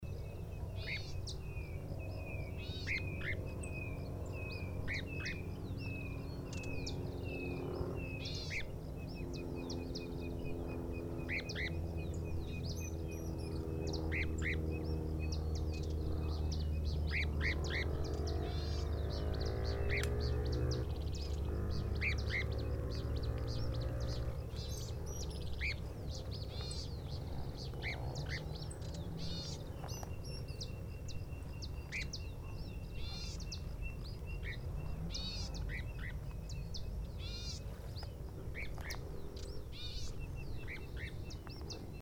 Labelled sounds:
Greater Wagtail-Tyrant (Stigmatura budytoides)
- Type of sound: song
- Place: Estancia La Malvina, Santa Rosa, Capital, La Pampa, Argentina
- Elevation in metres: 70
- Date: 2011-11-12